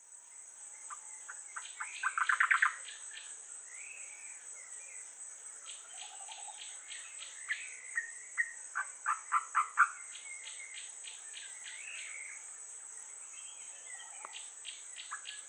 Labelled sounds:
Western Nicator (Nicator chloris)
- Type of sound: song
- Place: Essil, Ziguinchor, Casamance, Senegal
- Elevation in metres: 10
- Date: 2019-07-04 08:00
- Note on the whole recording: Probably also Snowy-crowned Robin-Chat calling in background